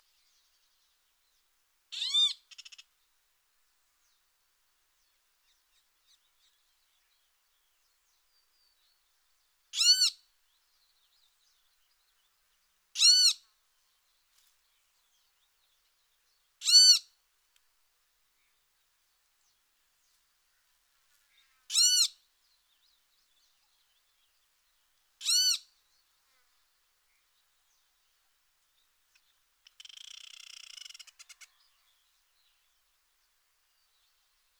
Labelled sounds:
Great Kiskadee (Pitangus sulphuratus)
- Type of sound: call
- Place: San Francisco Ixhuatán, San Francisco Ixhuatán, Oaxaca, Mexico
- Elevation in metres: 10
- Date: 2013-08-04 16:48